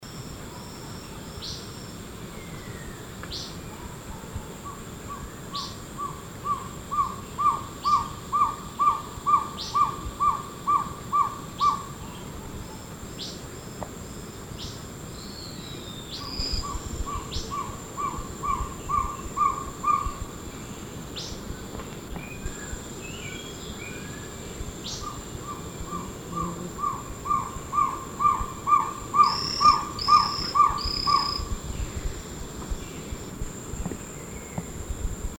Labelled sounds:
Choco Trogon (Trogon comptus)
- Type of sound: song
- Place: Esmeraldas: 18.5 road km NNW Alto Tambo, Ecuador
- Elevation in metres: 450
- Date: 1992-02-17